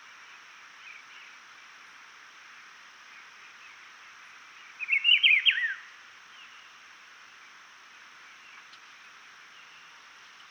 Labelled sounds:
Rufous-browed Peppershrike (Cyclarhis gujanensis)
- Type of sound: call